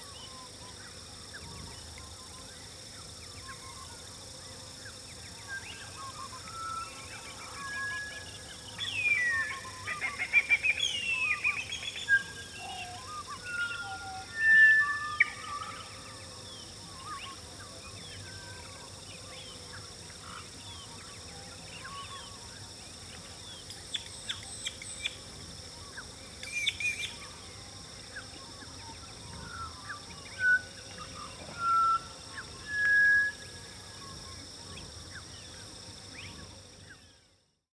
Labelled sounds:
Pied Butcherbird (Cracticus nigrogularis)
- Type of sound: song